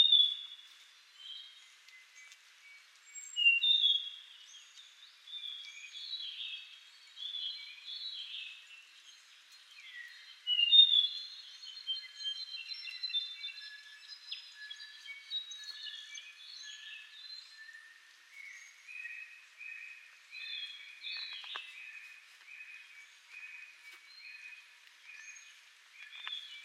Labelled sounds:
White-breasted Wood Wren (Henicorhina leucosticta)
- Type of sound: song